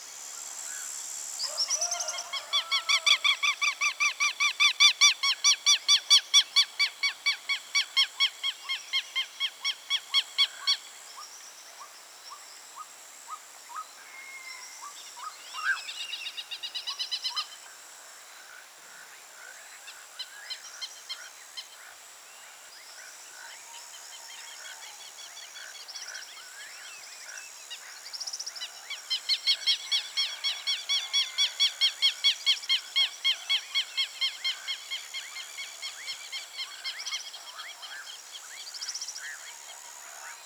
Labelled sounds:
Southern Lapwing (Vanellus chilensis)
- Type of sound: call
- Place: Quebrada Madrigal, Cambao, Cundinamarca, Colombia
- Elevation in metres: 220
- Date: 2022-08-06 05:31
- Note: DCB 852-8b